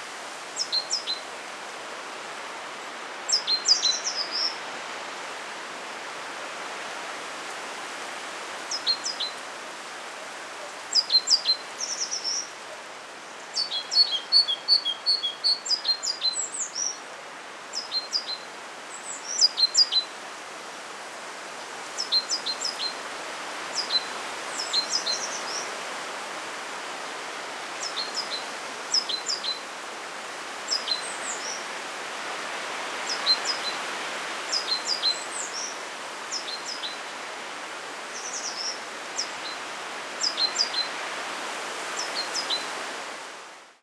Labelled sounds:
Great Tit (Parus major)
- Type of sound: song